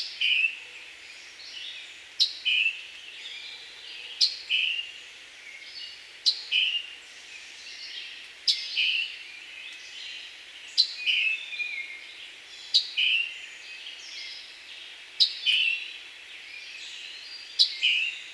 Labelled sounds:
Scarlet Tanager (Piranga olivacea)
- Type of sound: alarm call